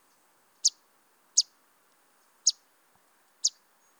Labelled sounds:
American Yellow Warbler (Setophaga aestiva)
- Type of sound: call
- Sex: male
- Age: adult
- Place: Tall Shrubs between Pump 3 and Oil Spill Hill, United States
- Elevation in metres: 380
- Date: 2022-06-15 09:30